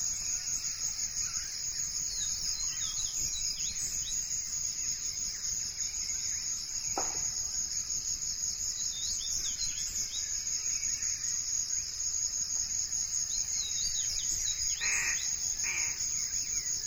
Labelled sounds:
Slender-billed Crow (Corvus enca)
- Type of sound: call